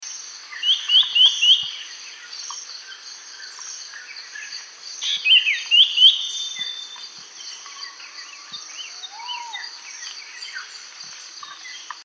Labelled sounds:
Tessmann's Flycatcher (Muscicapa tessmanni)
- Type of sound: song
- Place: Bobiri Butterfly Reserve, Ghana
- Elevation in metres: 240
- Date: 2016-04-15